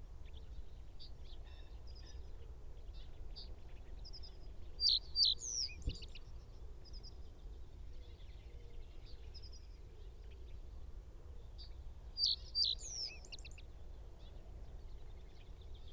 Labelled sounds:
Common Reed Bunting (Emberiza schoeniclus)
- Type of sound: song